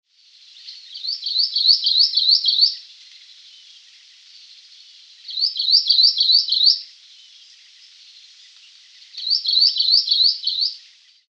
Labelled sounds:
Rufous-crowned Greenlet (Hylophilus poicilotis)
- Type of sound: song
- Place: PN San Rafael-Di Tore, Itapua, Paraguay
- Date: 2000-07-30